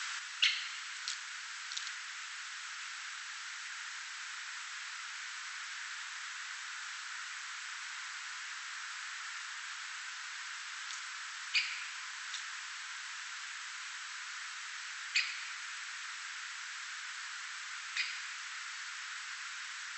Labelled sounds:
Great Spotted Woodpecker (Dendrocopos major)
- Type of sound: call
- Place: Augsburg, Haunstetten-Ost, Siebentischwald, Germany
- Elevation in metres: 500
- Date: 2015-12-30 13:00